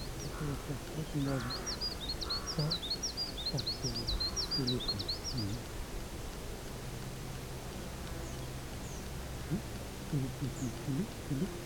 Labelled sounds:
Common Chiffchaff (Phylloscopus collybita)
- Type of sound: song